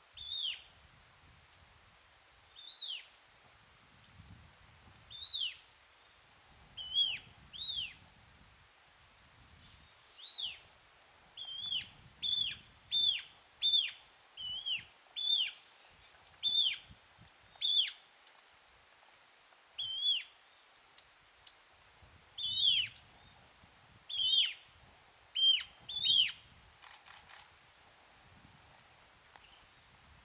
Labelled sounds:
Stripe-backed Antbird (Myrmorchilus strigilatus)
- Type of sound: song